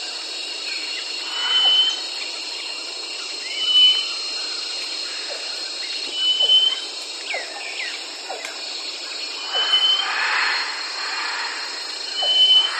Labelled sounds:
Tawny-crowned Greenlet (Tunchiornis ochraceiceps)
- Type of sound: song